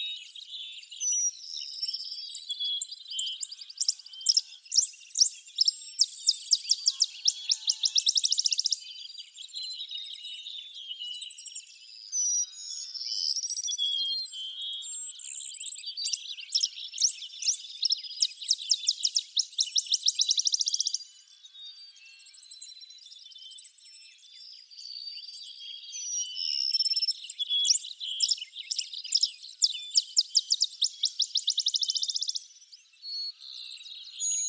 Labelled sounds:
Botteri's Sparrow (Peucaea botterii)
- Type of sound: dawn song